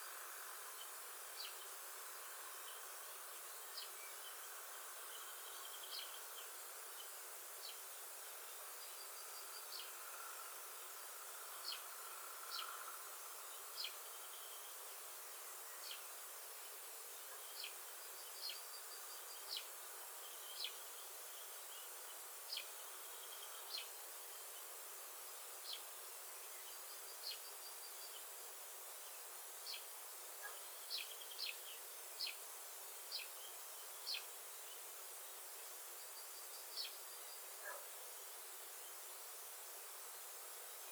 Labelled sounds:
Eurasian Tree Sparrow (Passer montanus)